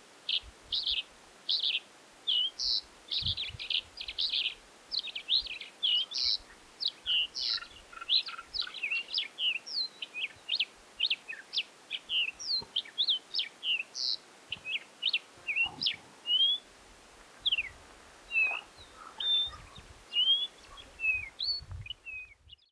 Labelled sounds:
Melodious Lark (Mirafra cheniana)
- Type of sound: song
- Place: Glen College of Agriculture, Free State, South Africa
- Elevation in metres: 1400
- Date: 2019-04-06 17:30
- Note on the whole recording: Bird calling in aerial display. Some wind and handling noise. Amplification Peak -3.0dB, Noise Reduction 12dB, High Pass Filter 300Hz 12dB